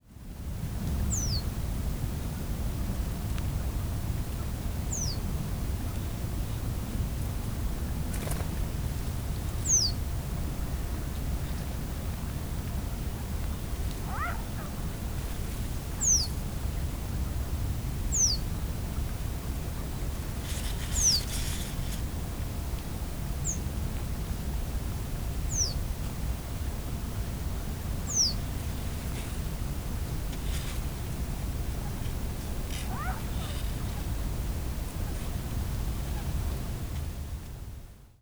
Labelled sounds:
Common Reed Bunting (Emberiza schoeniclus)
- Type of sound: call
- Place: Gemeinde Gaißau (near Gaißau), Bregenz District, Vorarlberg, Austria
- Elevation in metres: 400
- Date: 2022-12-08 13:00
- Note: aberrant call at 0:22